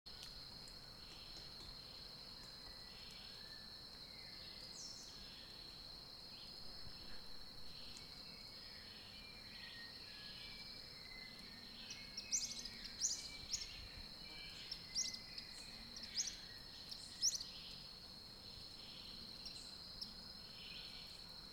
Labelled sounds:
Sao Paulo Tyrannulet (Phylloscartes paulista)
- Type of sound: duet, song
- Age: adult
- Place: Poço Preto trail, Iguaçu NP, Parana state, Brazil
- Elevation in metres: 220
- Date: 2020-10-04 07:52